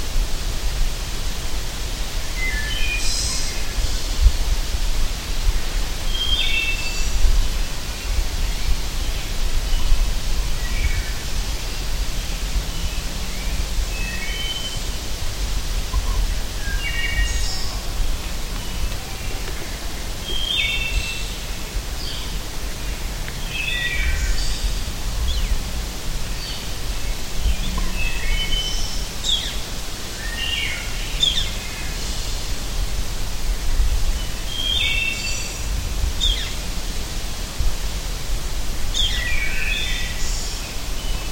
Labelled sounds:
Wood Thrush (Hylocichla mustelina)
- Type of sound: song